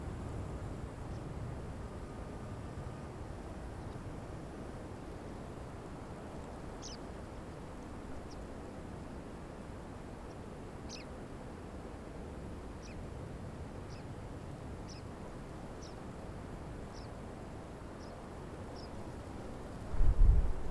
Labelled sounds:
Tawny Pipit (Anthus campestris)
- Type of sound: flight call
- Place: Besh Barmag, Azerbaijan
- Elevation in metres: -10
- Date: 2018-09-29 13:00